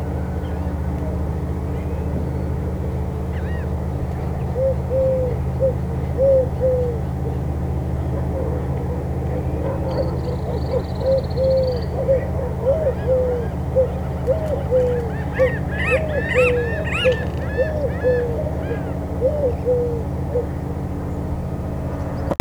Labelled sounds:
Eurasian Collared Dove (Streptopelia decaocto)
- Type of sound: song